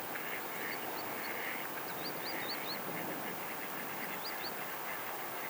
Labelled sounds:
Green Sandpiper (Tringa ochropus)
- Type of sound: flight call, nocturnal flight call
- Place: Gif-sur-Yvette, Essonne, Île-de-France, France
- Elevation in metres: 70
- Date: 2020-03-01 19:30